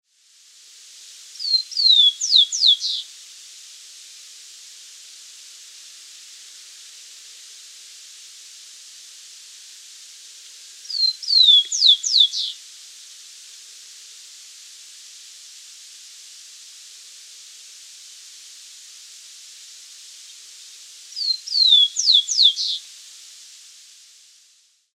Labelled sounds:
Rufous-collared Sparrow (Zonotrichia capensis)
- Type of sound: song
- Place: PN Lago Puelo, Chubut, Argentina